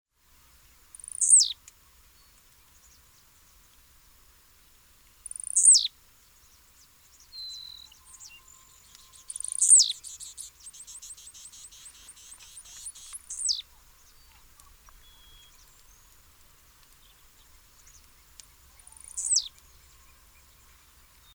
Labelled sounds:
Blue-black Grassquit (Volatinia jacarina)
- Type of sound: song
- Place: Banhado-São josé dos Campos, Brazil
- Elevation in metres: 580
- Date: 2010-12-27